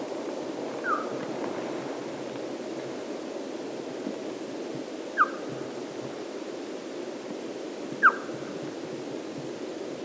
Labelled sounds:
Northern Saw-whet Owl (Aegolius acadicus)
- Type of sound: call
- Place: Cloud Burst Summit, San Gabriel Mountains, Los Angeles County, California, United States
- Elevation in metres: 2100
- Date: 2020-02-12 20:44